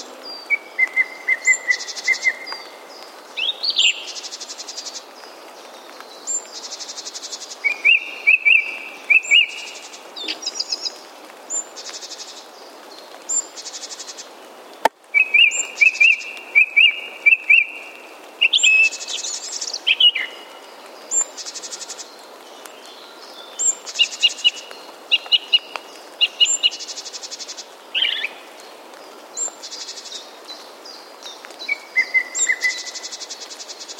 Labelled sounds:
Song Thrush (Turdus philomelos)
- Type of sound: song